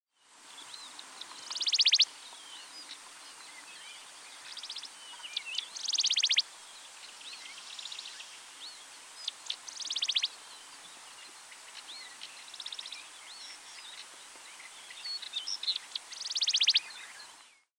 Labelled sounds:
Wailing Cisticola (Cisticola lais)